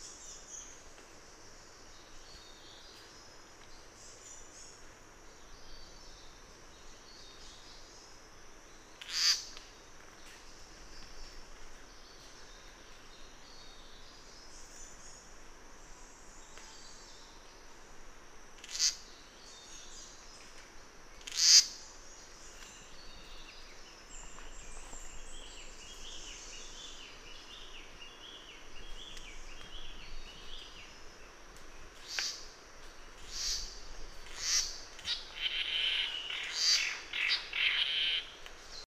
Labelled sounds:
Black Monarch (Symposiachrus axillaris)
- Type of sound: song
- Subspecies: axillaris
- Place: Arfak Mountain Trek, Ciraubri camp, Irian Jaya Barat, Indonesia
- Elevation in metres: 1300
- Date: 2009-07-18 12:00